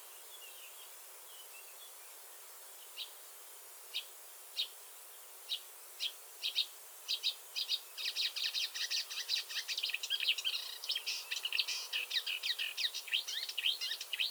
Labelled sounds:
Marsh Warbler (Acrocephalus palustris)